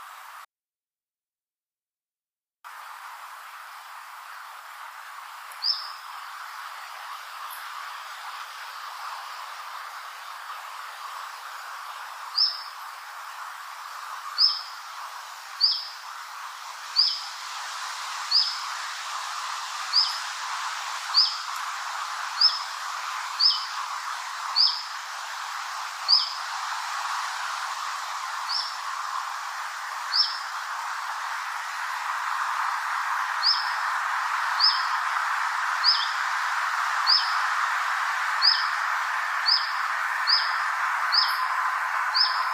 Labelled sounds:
Common Chiffchaff (Phylloscopus collybita)
- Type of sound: call